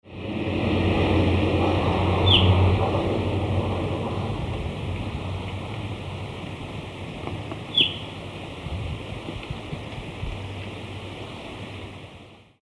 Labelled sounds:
Slaty-crowned Antpitta (Grallaricula nana)
- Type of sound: call
- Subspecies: nana
- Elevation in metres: 2000
- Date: 2003-05-13 18:30